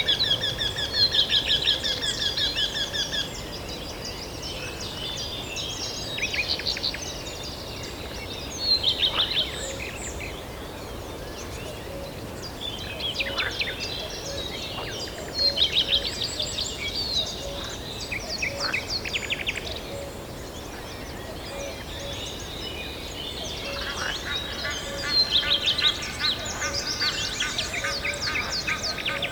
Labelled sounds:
Eurasian Wryneck (Jynx torquilla)
- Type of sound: song